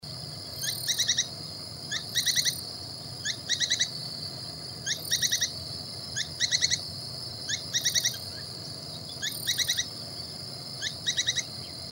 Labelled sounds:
Spix's Spinetail (Synallaxis spixi)
- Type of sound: song
- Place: Dique do Furadinho, Cubatão, São Paulo, Brazil
- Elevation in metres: 10
- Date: 2014-05-14 07:30